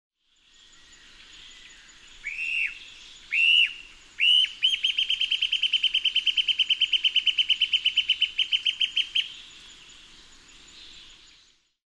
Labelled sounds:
White-breasted Mesite (Mesitornis variegatus)
- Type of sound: song
- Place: Ankarafantsika NP, Mahajanga, Madagascar
- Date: 2012-10-11 08:00